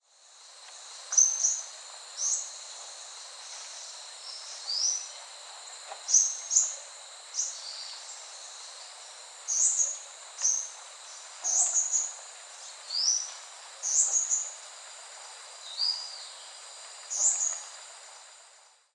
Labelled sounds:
Yellow-rumped Flowerpecker (Prionochilus xanthopygius)
- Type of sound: call, song
- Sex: male
- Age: adult
- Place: Rainforest Discovery Centre, Sabah, Malaysia
- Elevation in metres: 50
- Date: 2023-07-04 10:30